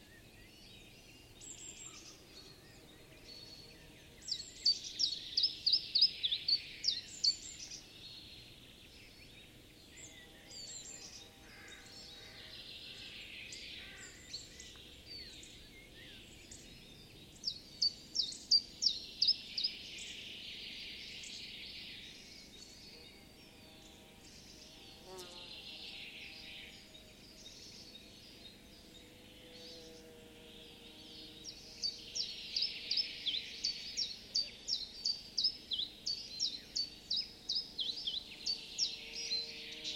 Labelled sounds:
Common Chiffchaff (Phylloscopus collybita)
- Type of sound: song